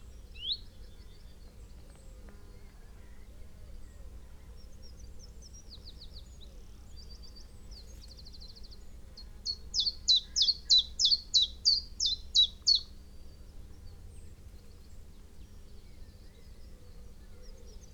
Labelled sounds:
Common Chiffchaff (Phylloscopus collybita)